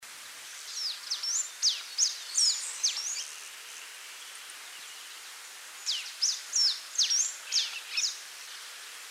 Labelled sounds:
Ringed Warbling Finch (Microspingus torquatus)
- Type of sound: subsong
- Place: La Palizada, Florida, Santa Cruz, Bolivia
- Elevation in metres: 1680
- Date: 2021-02-20 15:01
- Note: DCB 823-15d